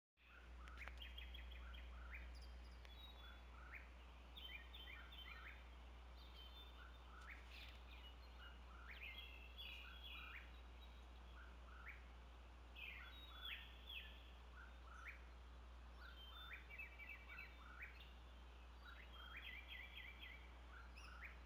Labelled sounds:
Mexican Whip-poor-will (Antrostomus arizonae)
- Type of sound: song
- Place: Manzanillo, Villa Aldama, Veracruz, Mexico
- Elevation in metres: 2300
- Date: 2017-05-13 06:30